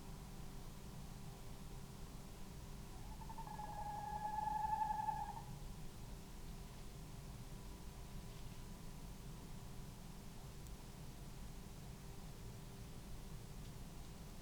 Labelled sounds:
Tawny Owl (Strix aluco)